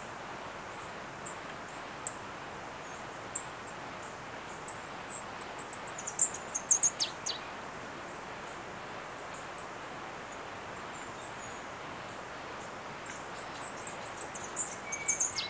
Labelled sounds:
White-browed Hemispingus (Kleinothraupis auricularis)
- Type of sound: call